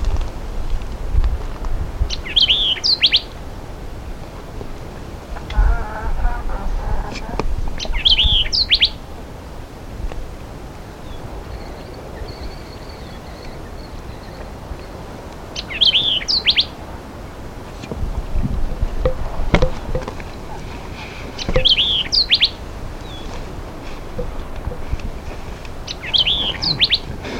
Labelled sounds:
White-eyed Vireo (Vireo griseus)
- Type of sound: song